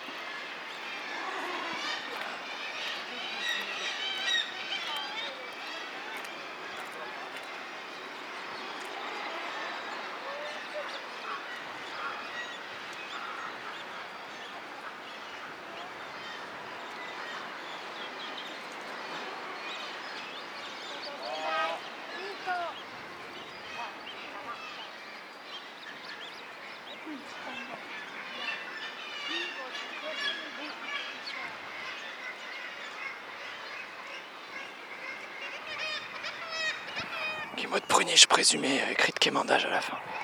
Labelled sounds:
Thick-billed Murre (Uria lomvia)
- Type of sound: call, song
- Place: Westfjords Region, Iceland
- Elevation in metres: 140
- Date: 2018-07-21 08:00